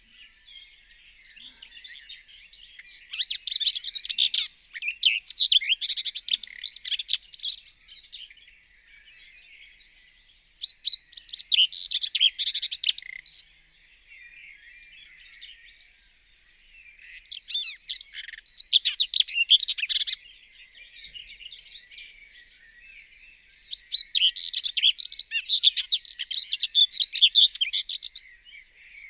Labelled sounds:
Common Whitethroat (Curruca communis)